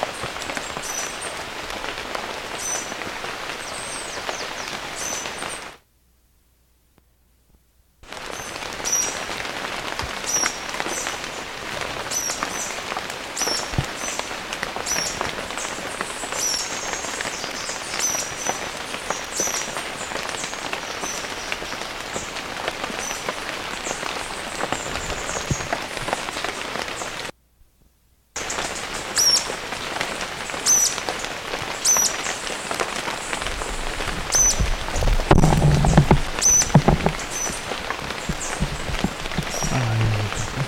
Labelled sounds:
Rufous-breasted Flycatcher (Leptopogon rufipectus)